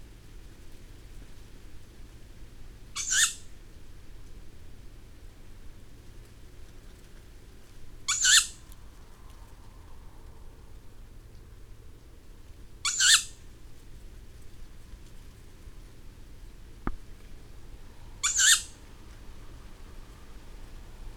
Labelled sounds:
Tawny Owl (Strix aluco)
- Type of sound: call